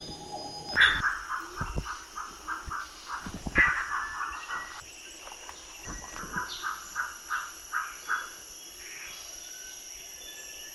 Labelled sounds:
Malayan Peacock-Pheasant (Polyplectron malacense)
- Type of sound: song
- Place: Taman Negara, Sungai Relau, Merapoh, Pahang, Malaysia
- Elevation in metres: 180
- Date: 2014-08-02 16:00